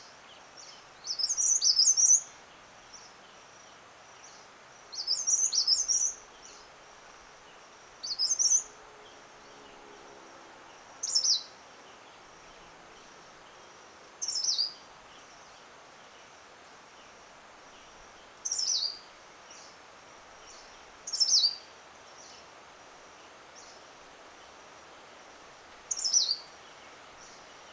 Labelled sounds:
Davison's Leaf Warbler (Phylloscopus intensior)